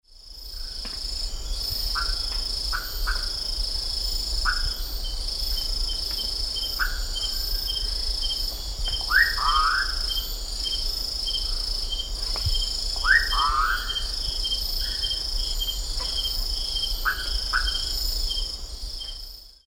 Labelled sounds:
Choco Poorwill (Nyctiphrynus rosenbergi)
- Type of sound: call
- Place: Esmeraldas: Awacachi Biological Corridor, Río Bogotá area, Ecuador
- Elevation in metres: 100